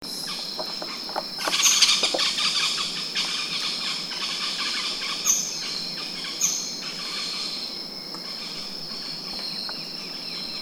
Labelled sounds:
Ochre-marked Parakeet (Pyrrhura cruentata)
- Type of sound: flight call
- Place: Santa Cruz Cabrália, Bahia, Brazil
- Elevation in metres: 130
- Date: 2014-06-01 06:30
- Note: FCF01024 - Fonoteca Casa da Floresta